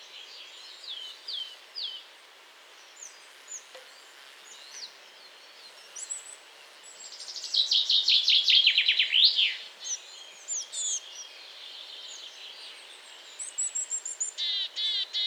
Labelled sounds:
Willow Tit (Poecile montanus)
- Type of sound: alarm call, call, various calls
- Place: Longchaumois, Jura, Bourgogne Franche-Comté, France
- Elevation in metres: 1400
- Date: 2018-06-27 06:30